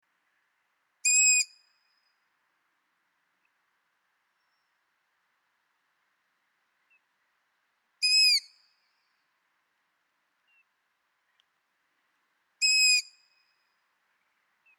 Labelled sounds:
Long-eared Owl (Asio otus)
- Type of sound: begging call
- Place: Gentbrugse Meersen (north), Gent, Oost-Vlaanderen, Belgium
- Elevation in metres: 0
- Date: 2016-07-05